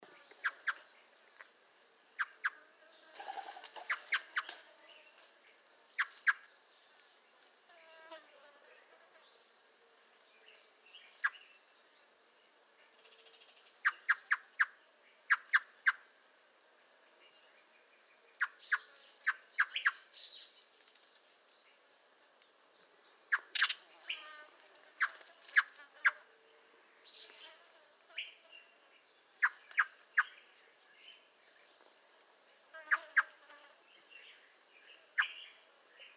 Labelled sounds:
Rufous-backed Thrush (Turdus rufopalliatus)
- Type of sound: call
- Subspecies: rufopalliatus
- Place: Minas Nuevas, Álamos, Sonora, Mexico
- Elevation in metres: 500
- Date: 2018-07-20 07:58
- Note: Arroyo Aguamarina